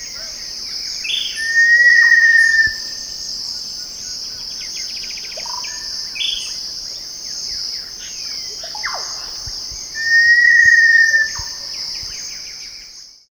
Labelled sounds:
Little Tinamou (Crypturellus soui)
- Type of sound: Song